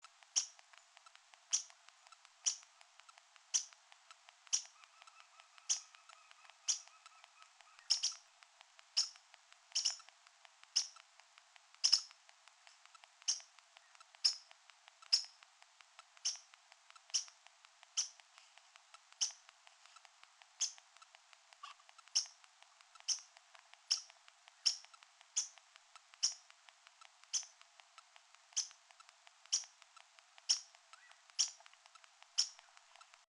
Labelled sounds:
Rufous-breasted Leaftosser (Sclerurus scansor)
- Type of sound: call
- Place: Cerro das Almas - Capão do Leão, Rio Grande do Sul, Brazil
- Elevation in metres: 200
- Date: 2008-10-06 17:35
- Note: low quality (recorded with mp3 player)